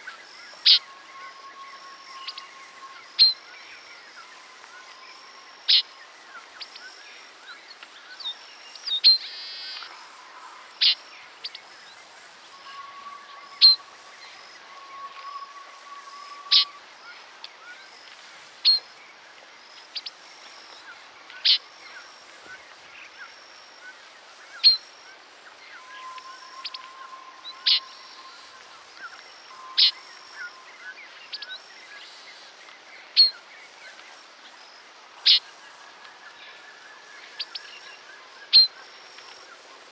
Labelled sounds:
Red-breasted Blackbird (Leistes militaris)